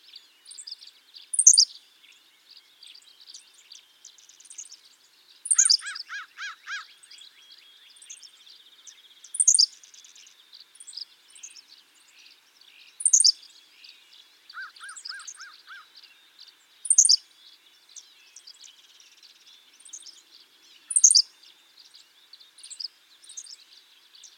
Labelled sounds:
Henslow's Sparrow (Centronyx henslowii)
- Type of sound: song